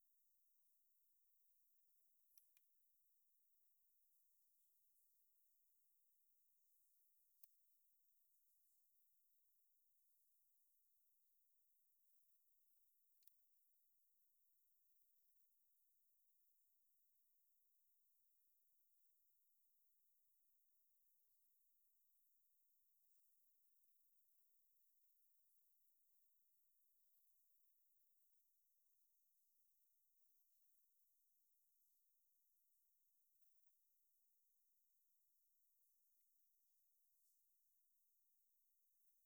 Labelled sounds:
Mercantour Alpine Bush-cricket (Anonconotus mercantouri)
- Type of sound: searching song
- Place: Arrondissement de Nice (near Belvédère), Alpes-Maritimes, Provence-Alpes-Côte d'Azur, France
- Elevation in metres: 2200
- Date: 2022-08-26 10:00